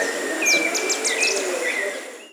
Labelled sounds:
Costa Rican Swift (Chaetura fumosa)
- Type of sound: flight call
- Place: Carara National Park, Puntarenas Province, Costa Rica
- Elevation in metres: 20
- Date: 2022-04-09 14:00